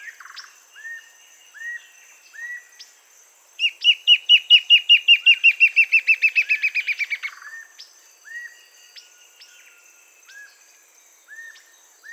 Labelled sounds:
Black-tailed Antbird (Myrmoborus melanurus)
- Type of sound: song